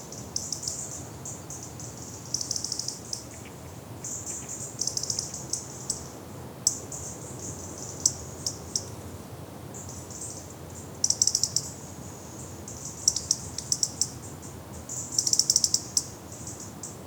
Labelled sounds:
European Robin (Erithacus rubecula)
- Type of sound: call